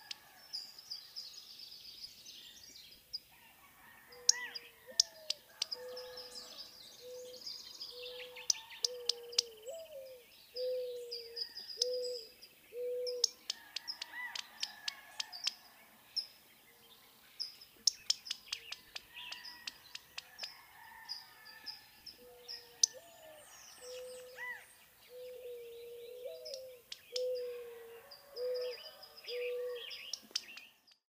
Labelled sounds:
California Quail (Callipepla californica)